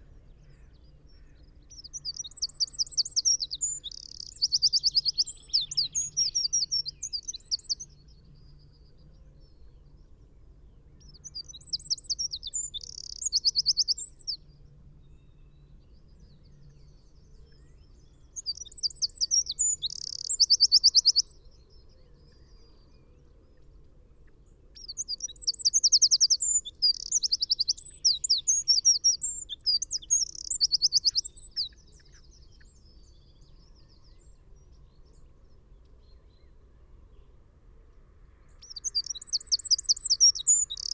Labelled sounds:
Eurasian Wren (Troglodytes troglodytes)
- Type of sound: song